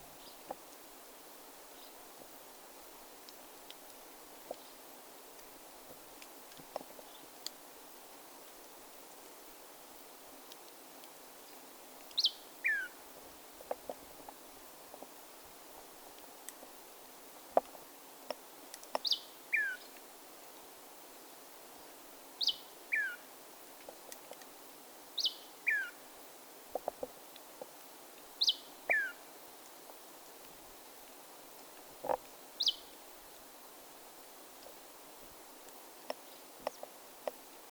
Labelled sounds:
Long-billed Wren (Cantorchilus longirostris)